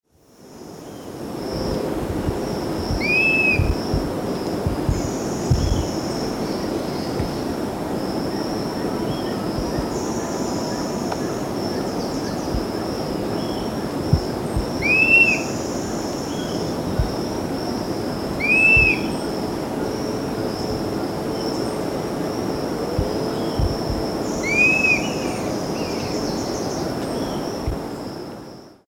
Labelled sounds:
Dusky-capped Flycatcher (Myiarchus tuberculifer)
- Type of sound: call
- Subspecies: atriceps
- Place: Carchi: Chilma, Ecuador
- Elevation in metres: 2090
- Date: 2002-02-20 08:10